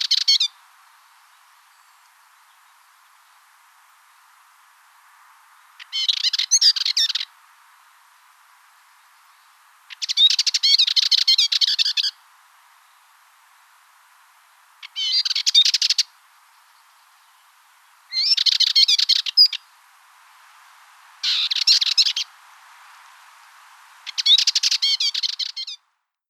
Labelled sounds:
Dartford Warbler (Curruca undata)
- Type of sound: song